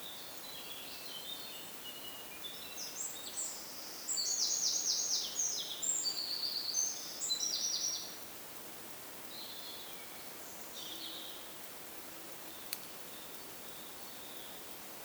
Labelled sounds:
Eurasian Wren (Troglodytes troglodytes)
- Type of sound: song